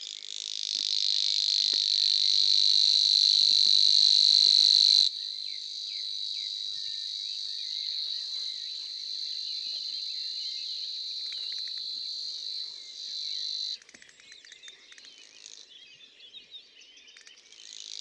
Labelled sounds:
Savi's Warbler (Locustella luscinioides)